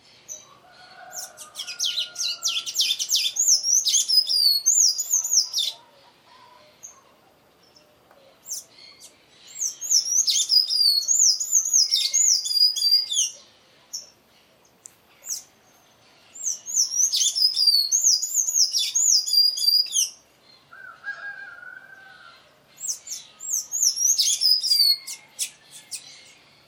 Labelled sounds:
Sayaca Tanager (Thraupis sayaca)
- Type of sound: song